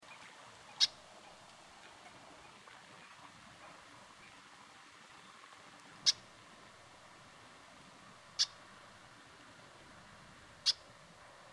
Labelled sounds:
Yellow-hooded Blackbird (Chrysomus icterocephalus)
- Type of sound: call
- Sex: male
- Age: adult
- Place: Lago Sochagota, Paipa, Colombia
- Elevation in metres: 2500
- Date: 2021-01-13 12:38